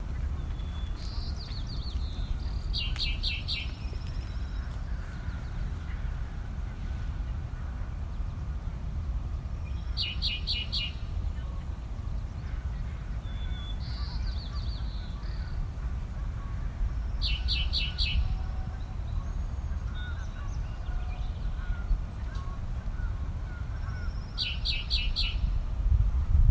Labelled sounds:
Spotted Towhee (Pipilo maculatus)
- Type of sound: song
- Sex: male
- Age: adult
- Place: Seattle, King County, Washington, United States
- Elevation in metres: 20
- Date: 2020-04-10 09:38
- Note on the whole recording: Bird singing from top of blackberry thicket, about 10 feet off the ground. Recorded with Voice Record Pro on iPhone7, normalized to -3dB and converted to mp3. Beginning and end trimmed to remove noises by the recordist but otherwise no modifications